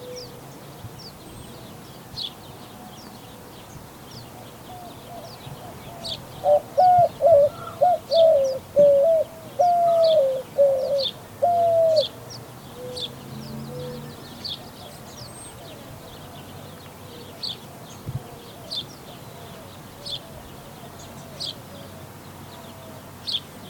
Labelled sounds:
White-winged Dove (Zenaida asiatica)
- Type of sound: song